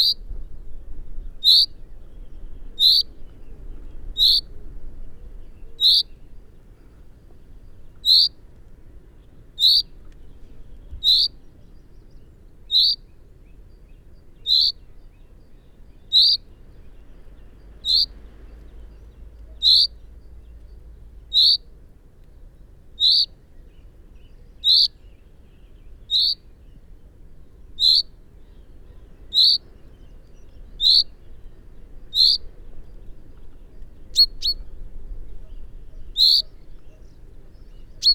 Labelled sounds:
Common Chaffinch (Fringilla coelebs)